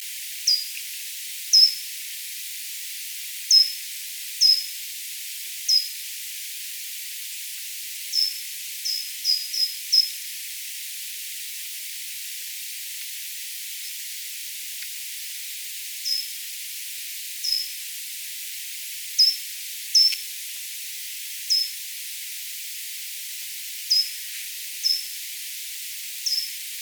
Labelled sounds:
Short-toed Treecreeper (Certhia brachydactyla)
- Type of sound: call
- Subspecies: dorotheae
- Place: Mount Olympos, Limassol, Cyprus
- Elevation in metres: 1800
- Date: 2016-07-28 16:00